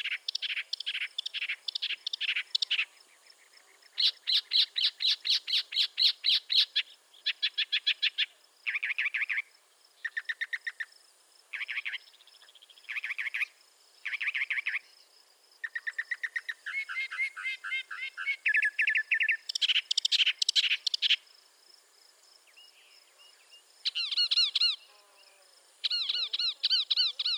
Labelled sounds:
Northern Mockingbird (Mimus polyglottos)
- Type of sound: song